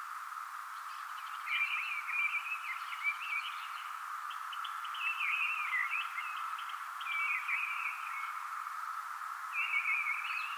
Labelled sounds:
Song Thrush (Turdus philomelos)
- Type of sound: song